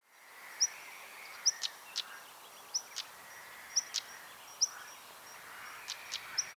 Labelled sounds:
European Stonechat (Saxicola rubicola)
- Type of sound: song
- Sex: male
- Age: adult
- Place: Vloethemveld, Snellegem, Belgium
- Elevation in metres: 10
- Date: 2021-05-28 08:28
- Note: (point location indicative) High-Pass Filter at 1000 Hz - 12 dB